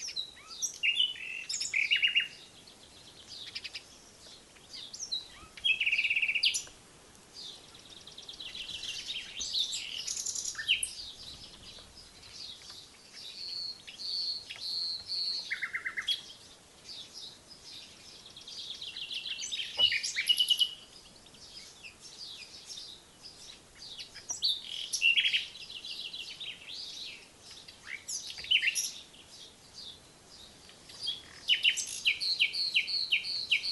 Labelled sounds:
House Sparrow (Passer domesticus)